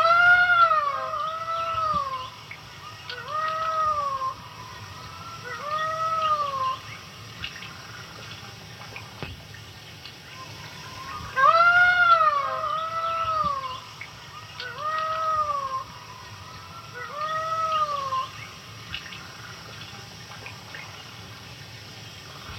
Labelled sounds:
Green Peafowl (Pavo muticus)
- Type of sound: song